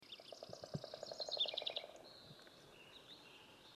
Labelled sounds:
American Three-toed Woodpecker (Picoides dorsalis)
- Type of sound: drumming
- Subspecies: dorsalis
- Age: adult
- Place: Hannagan Meadow region, Greenlee County, Arizona, United States
- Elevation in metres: 2600
- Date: 2019-05-31 05:38
- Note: not seen; accelerates like American Three-toed; date stamp/file name wrong on the year